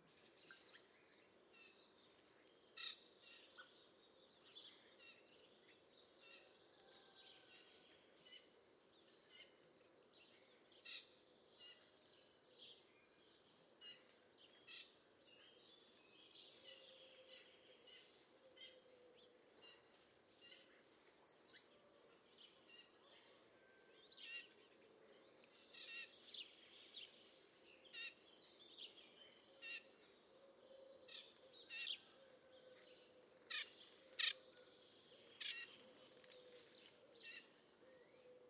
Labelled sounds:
Eurasian Reed Warbler (Acrocephalus scirpaceus)
- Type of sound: call